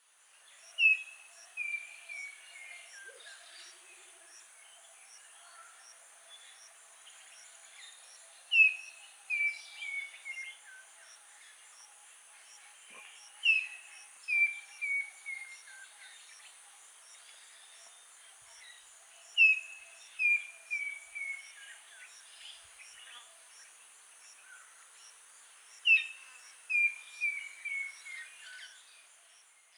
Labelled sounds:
Blue-breasted Kingfisher (Halcyon malimbica)
- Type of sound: song
- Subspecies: torquata
- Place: Wassadou, Tambacounda, Senegal
- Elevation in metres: 10
- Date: 2018-06-15 17:00